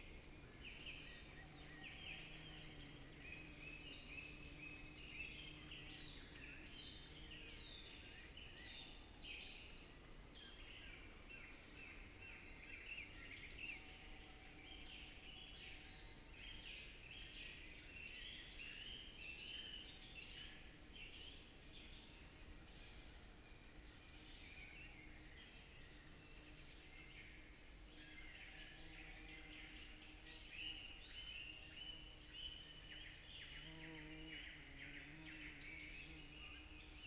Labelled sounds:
Common Blackbird (Turdus merula)
- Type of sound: evening alarm